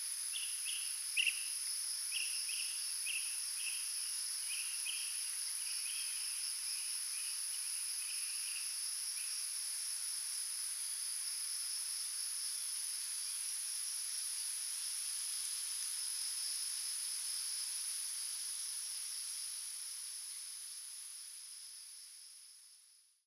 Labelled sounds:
Blue-tailed Bee-eater (Merops philippinus)
- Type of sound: flight call